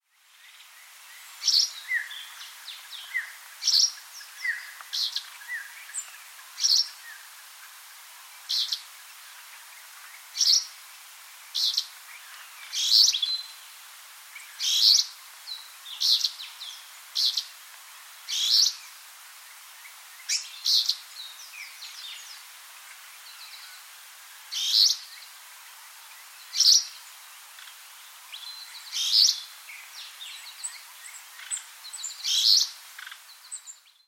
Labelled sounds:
Brimstone Canary (Crithagra sulphurata)
- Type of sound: call
- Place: Port Alfred, Eastern Cape, South Africa
- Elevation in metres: 0
- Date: 2016-06-23 09:00